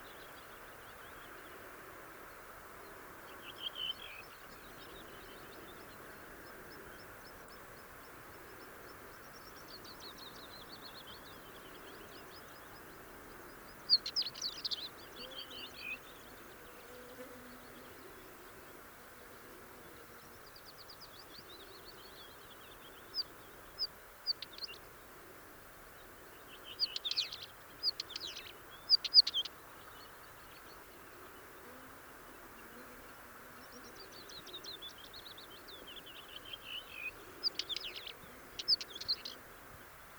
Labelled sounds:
Northern Wheatear (Oenanthe oenanthe)